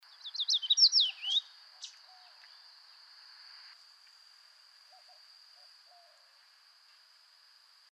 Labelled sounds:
Mangrove Warbler (Setophaga petechia)
- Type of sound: call, song
- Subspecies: rhizophorae
- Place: Estero El Soldado, San Carlos, Guaymas, Sonora, Mexico
- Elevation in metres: 5
- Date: 2018-05-08 06:50
- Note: male with very little chestnut on head, different from any recorded before, singing very briefly from an exposed perch on top of a 4m mangrove; one song, one call note; individual no 8 recorded today